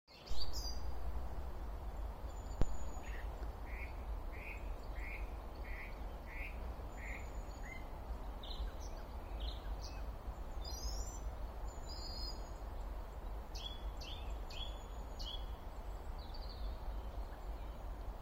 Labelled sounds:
Song Thrush (Turdus philomelos)
- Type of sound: song
- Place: Barton Clough, Stretford, Greater Manchester, England, United Kingdom
- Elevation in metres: 30
- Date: 2018-11-26 15:00
- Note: Male singing in hawthorn tree